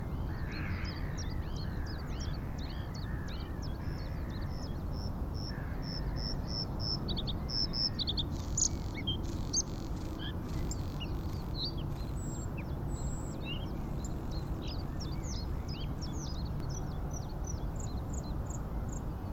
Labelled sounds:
Bluethroat (Luscinia svecica)
- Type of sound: song
- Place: Peine (near Ilsede), Niedersachsen, Germany
- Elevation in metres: 60
- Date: 2021-04-14 07:25